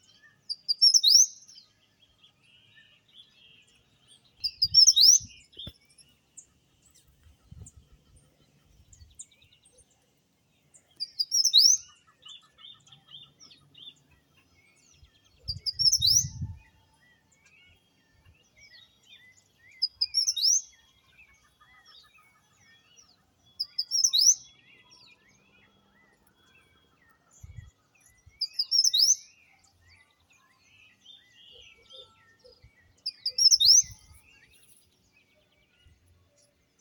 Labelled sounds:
Isthmian Wren (Cantorchilus elutus)
- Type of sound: song